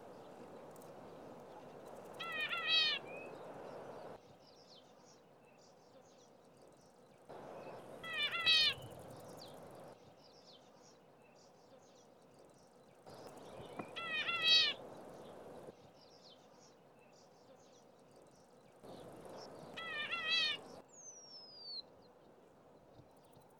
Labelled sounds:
Cinnamon-breasted Bunting (Emberiza tahapisi)
- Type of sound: song